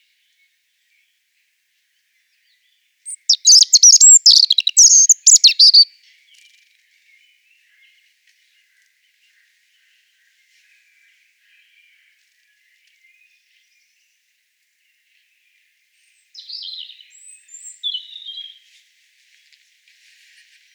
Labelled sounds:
European Robin (Erithacus rubecula)
- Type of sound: song